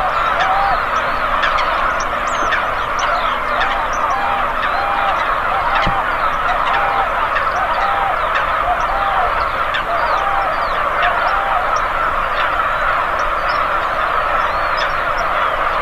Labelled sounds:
Armenian Gull (Larus armenicus)